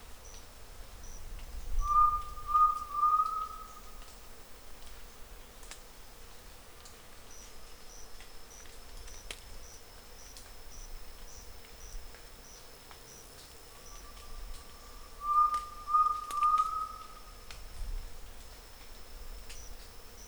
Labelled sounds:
Undulated Tinamou (Crypturellus undulatus)
- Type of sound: song